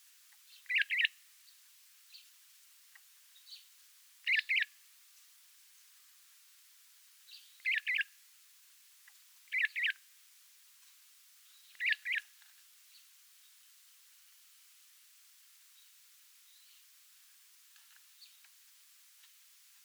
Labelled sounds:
Crissal Thrasher (Toxostoma crissale)
- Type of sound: call